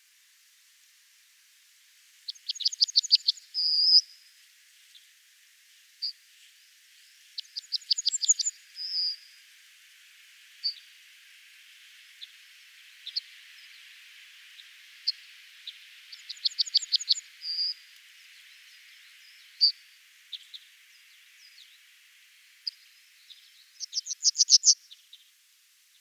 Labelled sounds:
Yellowhammer (Emberiza citrinella)
- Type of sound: song